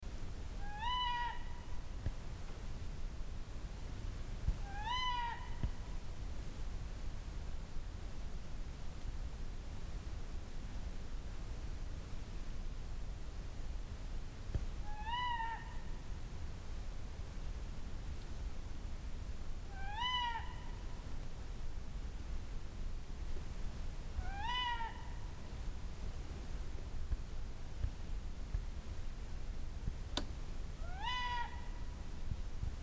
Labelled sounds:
Boreal Owl (Aegolius funereus)
- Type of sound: call
- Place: Studánka, Tachov District, Plzeň Region, Czech Republic
- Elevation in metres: 750
- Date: 2014-11-20 20:00
- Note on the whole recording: Responding to record Aegolius funereus